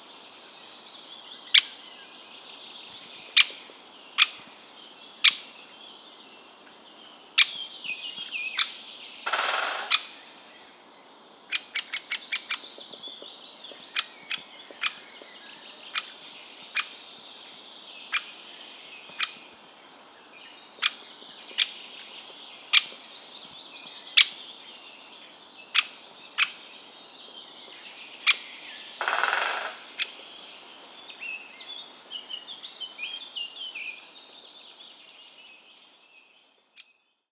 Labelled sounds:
Great Spotted Woodpecker (Dendrocopos major)